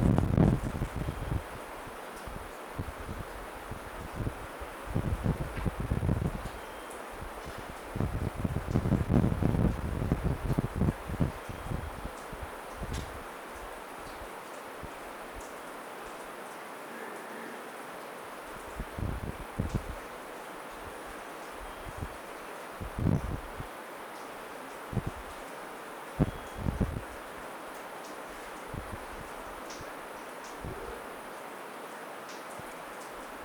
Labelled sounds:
White's Thrush (Zoothera aurea)
- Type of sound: song